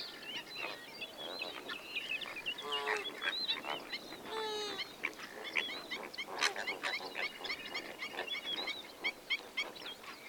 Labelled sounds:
Greater Flamingo (Phoenicopterus roseus)
- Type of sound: call